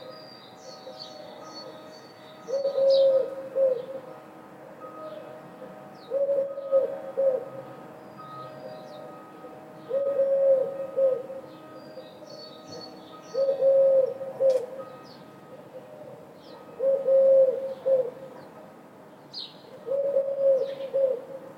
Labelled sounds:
Eurasian Collared Dove (Streptopelia decaocto)
- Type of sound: song